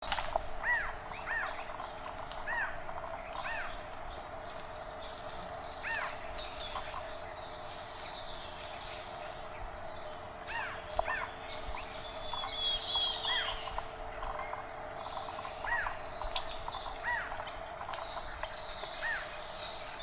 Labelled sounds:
White-bearded Antshrike (Biatas nigropectus)
- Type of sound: call
- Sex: female
- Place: Monte Alegre, Telêmaco Borba, Paraná, Brazil
- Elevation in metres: 850
- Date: 2013-07-10 06:30
- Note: FCF0883 - Fonoteca Casa da Floresta